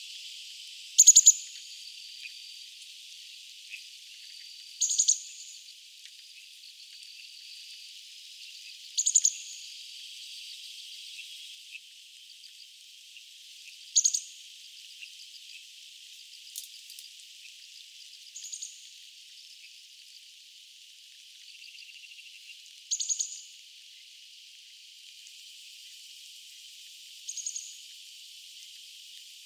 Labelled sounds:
Bukidnon Woodcock (Scolopax bukidnonensis)
- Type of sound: call
- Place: Mount Kitanglad Range Natural Park (near Malaybalay City), Bukidnon, Northern Mindanao, Philippines
- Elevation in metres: 1700
- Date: 2016-03-25 18:00